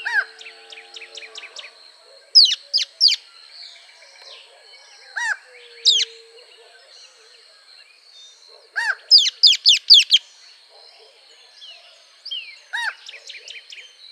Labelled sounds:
Sinaloa Crow (Corvus sinaloae)
- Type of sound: call